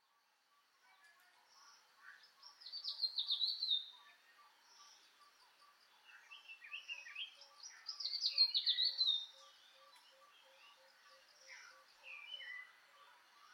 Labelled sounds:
Green Crombec (Sylvietta virens)
- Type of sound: song
- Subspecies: tando
- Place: TASOK grounds, Kinshasa, Congo (Democratic Republic)
- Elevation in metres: 340
- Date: 2016-02-06 07:30